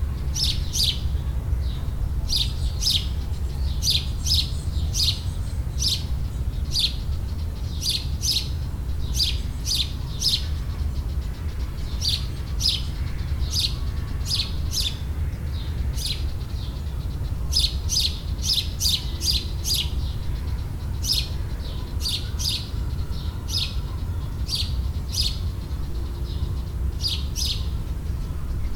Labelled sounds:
House Sparrow (Passer domesticus)
- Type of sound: song